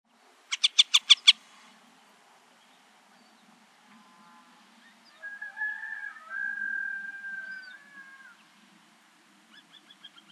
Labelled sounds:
Montagu's Harrier (Circus pygargus)
- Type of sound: alarm call
- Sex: male
- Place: Powiat łowicki, województwo łódzkie, Poland
- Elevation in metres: 80
- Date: 2014-06-08 15:30
- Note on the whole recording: Over subcolony of 5 pairs